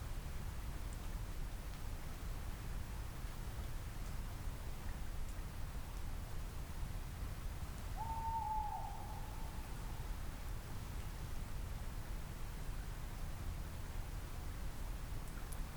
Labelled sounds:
Tawny Owl (Strix aluco)
- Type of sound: song